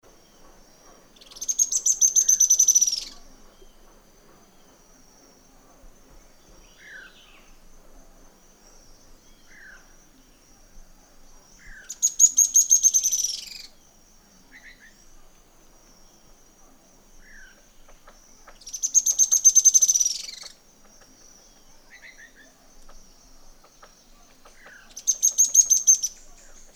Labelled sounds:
Grey-headed Spinetail (Cranioleuca semicinerea)
- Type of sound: canto
- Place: Parque das Trilhas, Guaramiranga-CE, Ceará, Brazil
- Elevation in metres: 880
- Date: 2016-06-13 17:30
- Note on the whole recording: remarks:Um indivíduo em foco e outro ao fundo; perch-height:10m; distance to observer:9m; habitat:Mata Úmida; recorder:Sony PCM-M10; microphone:Sennheiser ME-066; volume setting:5.; weather:Ensolarado